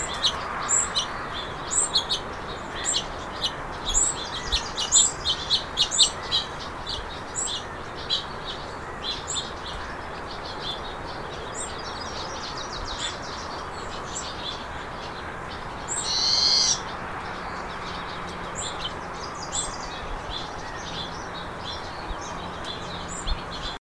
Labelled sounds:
Song Sparrow (Melospiza melodia)
- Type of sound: fledgling calls